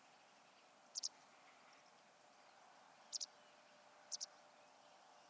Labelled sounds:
White Wagtail (Motacilla alba)
- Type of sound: flight call
- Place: Tarragonès (near Vilaseca), Tarragona, Cataluña, Spain
- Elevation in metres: 20
- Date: 2021-12-23 09:00